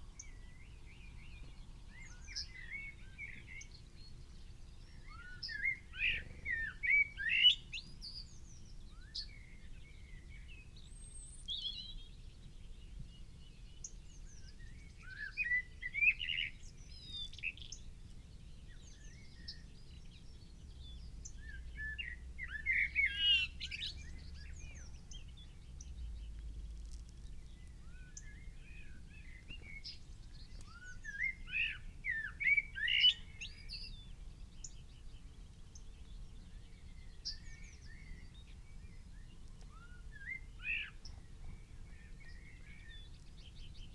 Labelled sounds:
Common Blackbird (Turdus merula)